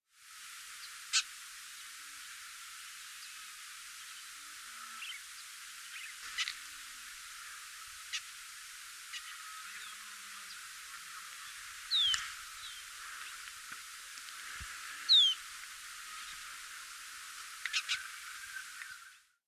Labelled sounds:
Black Siskin (Spinus atratus)
- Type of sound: call
- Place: Junin Lake, Junín, Peru
- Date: 2008-08-01 10:00
- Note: ID certainty 100%. (Archiv. tape 535 side A track 89 seq. A)